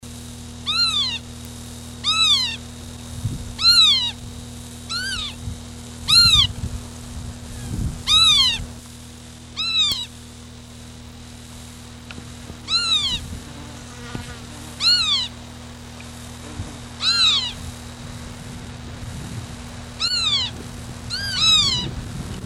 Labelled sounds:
Northern Lapwing (Vanellus vanellus)
- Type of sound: alarm call, flight call
- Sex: female, male
- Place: Ekhirit-Bulagatsky District, Irkutskaya oblast', Russian Federation
- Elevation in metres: 550
- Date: 1993-06-27 15:00